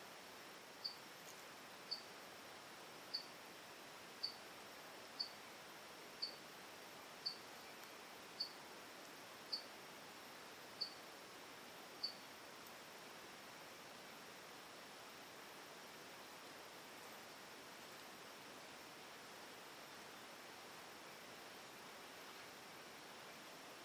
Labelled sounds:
Scissor-tailed Nightjar (Hydropsalis torquata)
- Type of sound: call